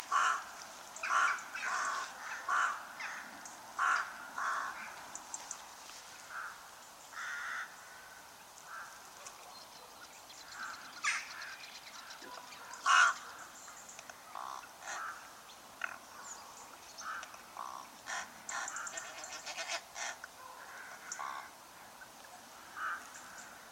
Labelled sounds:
Rook (Corvus frugilegus)
- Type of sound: call
- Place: Handschuhsheimer Feld, (near Heidelberg), Baden-Württemberg, Germany
- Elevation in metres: 110
- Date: 2023-11-30 12:43